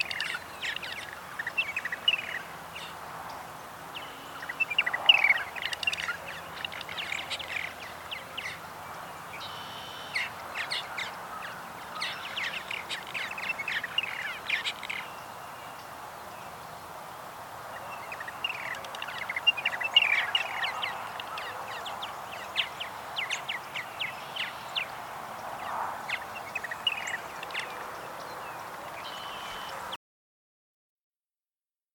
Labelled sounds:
Purple Martin (Progne subis)
- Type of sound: song